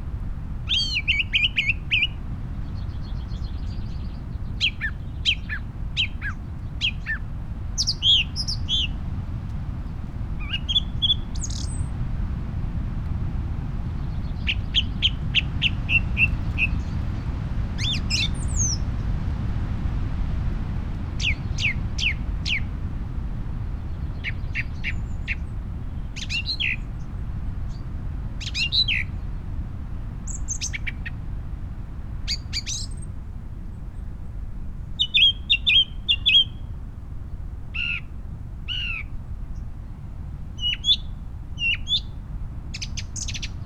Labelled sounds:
Song Thrush (Turdus philomelos)
- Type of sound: song